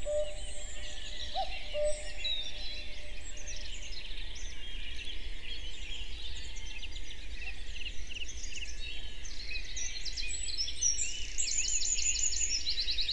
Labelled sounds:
Common Cuckoo (Cuculus canorus)